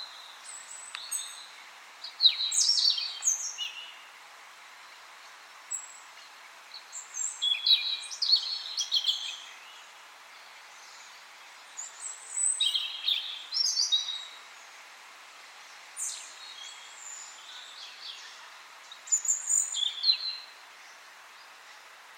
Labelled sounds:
European Robin (Erithacus rubecula)
- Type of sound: song